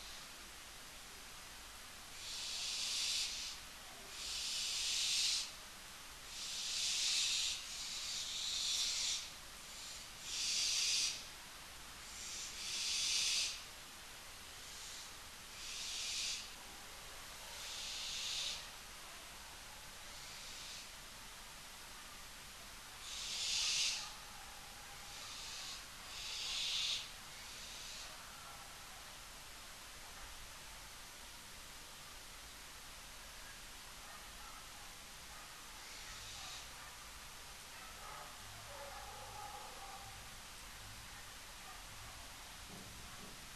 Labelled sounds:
Western Barn Owl (Tyto alba)
- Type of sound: begging call